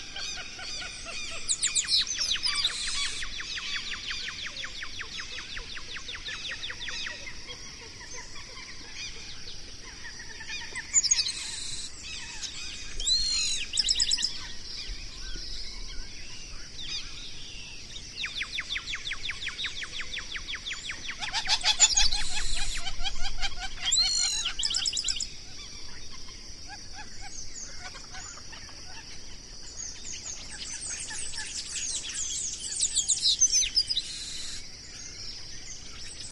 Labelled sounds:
Chestnut-capped Blackbird (Chrysomus ruficapillus)
- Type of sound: song